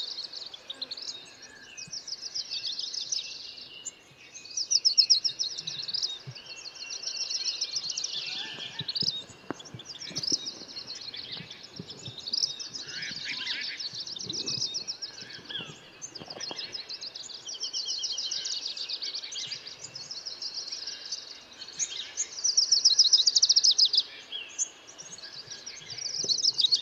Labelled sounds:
Vermilion Flycatcher (Pyrocephalus obscurus)
- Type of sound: dawn song